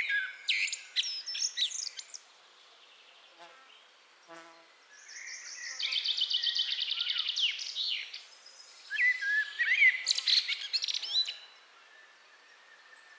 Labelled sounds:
Common Blackbird (Turdus merula)
- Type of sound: song